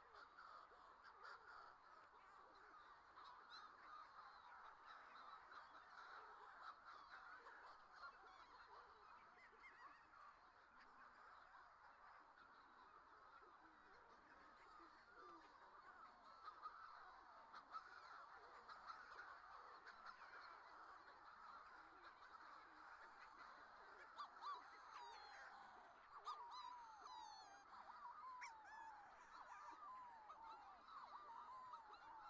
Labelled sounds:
Manx Shearwater (Puffinus puffinus)